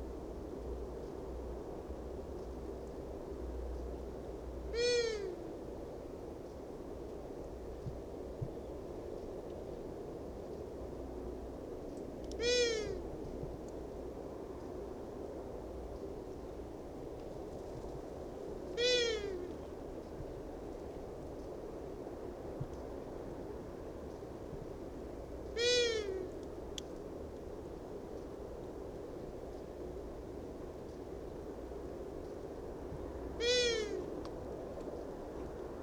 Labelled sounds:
Long-eared Owl (Asio otus)
- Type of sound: song